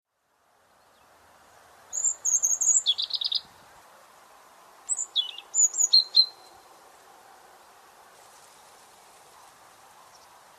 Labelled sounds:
European Robin (Erithacus rubecula)
- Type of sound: song
- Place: Sete Fontes, São Victor (near Braga) Braga, Portugal
- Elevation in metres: 220
- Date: 2019-10-22 11:53